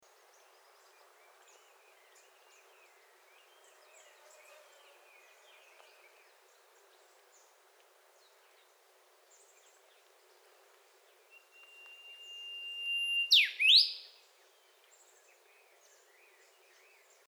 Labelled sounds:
Brown-flanked Bush Warbler (Horornis fortipes)
- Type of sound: song
- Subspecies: davidianus
- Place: Dongzhai - Linsghan Temple Road, China
- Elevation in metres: 120
- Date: 2012-06-01 10:00